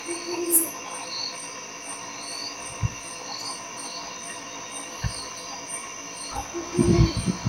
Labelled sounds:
Brown Wood Owl (Strix leptogrammica)
- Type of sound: call
- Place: Selangor; Fraser's Hill, Malaysia
- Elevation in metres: 1300
- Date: 2023-10-01 10:00